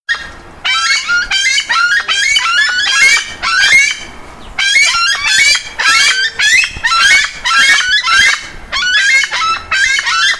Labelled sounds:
Chestnut-winged Chachalaca (Ortalis garrula)
- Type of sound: alarm call
- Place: Megua, Galapa, Atlántico, Colombia
- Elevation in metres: 140
- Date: 2017-07-06 08:30
- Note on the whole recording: Several individuals very close to the trail. At times they were so loud that it exceeded the dynamic range of the Sony recorder